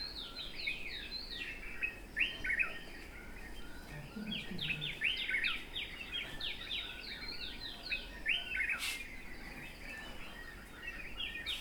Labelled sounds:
Common Bulbul (Pycnonotus barbatus)
- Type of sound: song
- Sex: male
- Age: adult
- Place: Mbam et Djerem National Park, WCS headquarters, Cameroon
- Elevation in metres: 850
- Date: 2019-03-03 05:30
- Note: Several males heard from the cabin where we rested, calling from the trees in savanna-woodland. Recording distance was , perhaps 15 meters?